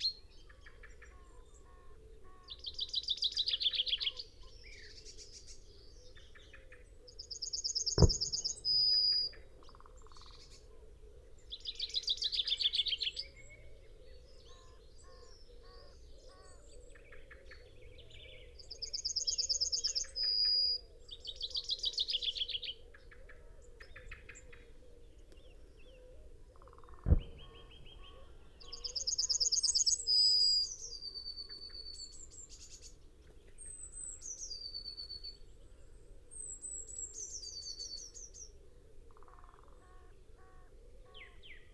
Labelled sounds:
Yellowhammer (Emberiza citrinella)
- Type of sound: song